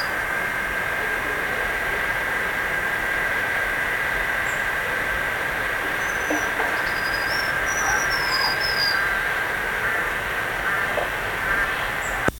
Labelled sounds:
White-gorgeted Flycatcher (Anthipes monileger)
- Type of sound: song